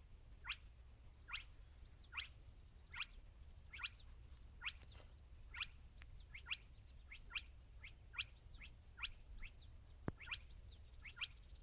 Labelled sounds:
Spotted Crake (Porzana porzana)
- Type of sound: song